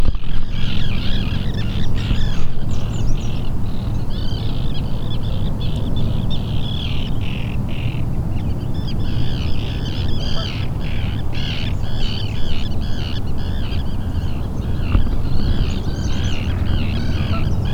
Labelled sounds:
Common Tern (Sterna hirundo)
- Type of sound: call
- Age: adult, juvenile
- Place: Winter boat launch Day's River (near Masonville), Delta County, Michigan, United States
- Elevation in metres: 180
- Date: 2022-08-05 08:00
- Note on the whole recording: Kip call at 42 seconds, juvenile's Snarl calls and several different adult calls recorded. Continuation of birds recorded on XC742027 and XC742028. Unmodified recording. Juvenile was on small island about 100 meters offshore; recording made from shore. Several adults were flying and catching fish which they were bringing to the juvenile, one adult with small fish in bill perched on island near juvenile. Photograph showed only one juvenile and at least three adults